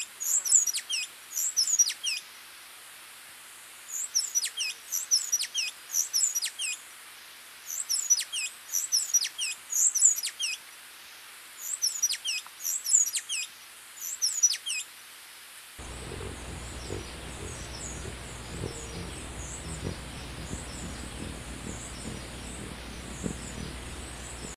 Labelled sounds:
Streak-throated Hermit (Phaethornis rupurumii)